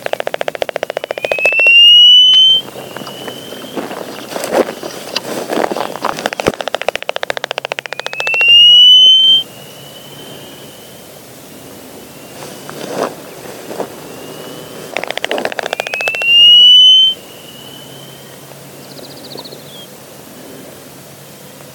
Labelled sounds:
Eastern Clapper Lark (Mirafra fasciolata)
- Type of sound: call
- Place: Grootfontein rante, Middelburg, Eastern Cape, South Africa
- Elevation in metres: 1314
- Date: 2017-01-25 10:00
- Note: display call with clapping of wings and whistle